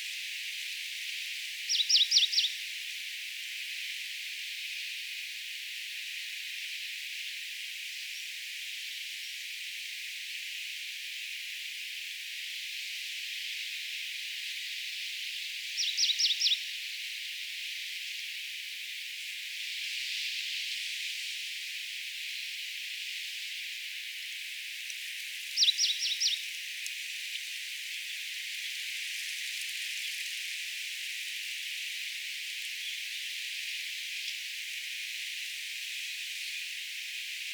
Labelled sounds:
Dusky Warbler (Phylloscopus fuscatus)
- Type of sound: song